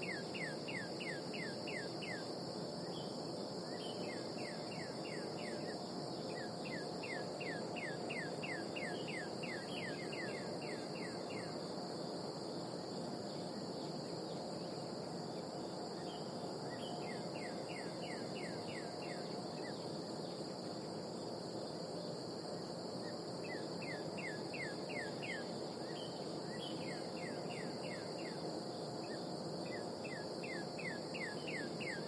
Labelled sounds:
Northern Cardinal (Cardinalis cardinalis)